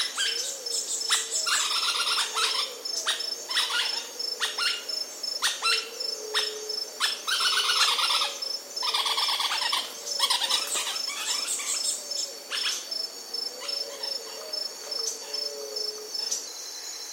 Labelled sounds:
White-eyed Foliage-gleaner (Automolus leucophthalmus)